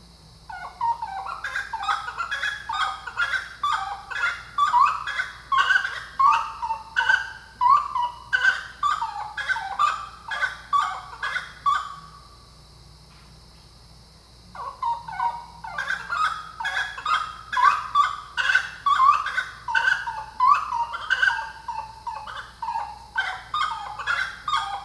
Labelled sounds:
Grey-cowled Wood Rail (Aramides cajaneus)